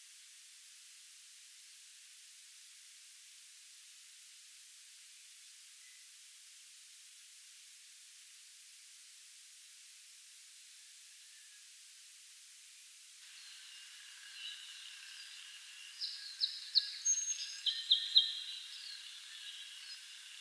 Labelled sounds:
Song Sparrow (Melospiza melodia)
- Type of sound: song